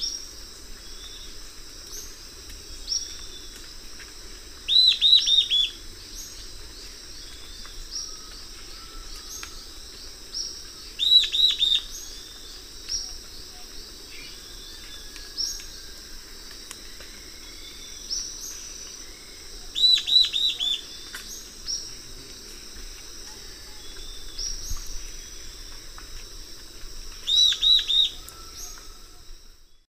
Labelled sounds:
Euler's Flycatcher (Lathrotriccus euleri)
- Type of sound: song